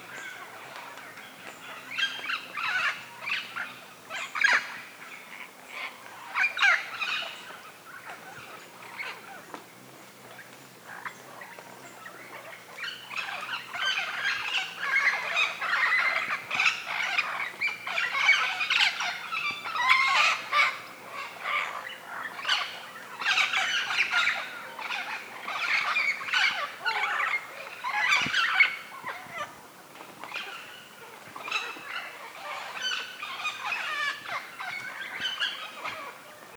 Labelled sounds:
Scaly-naped Amazon (Amazona mercenarius)
- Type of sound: call